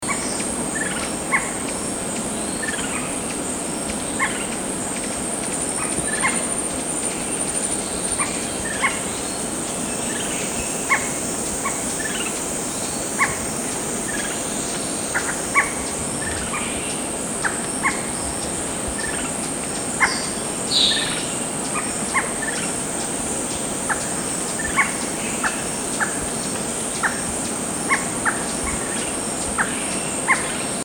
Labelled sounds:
Pompadour Cotinga (Xipholena punicea)
- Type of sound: call
- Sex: female
- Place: Novo Progresso, State of Pará, Brazil
- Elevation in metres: 260
- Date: 2019-06-18 07:30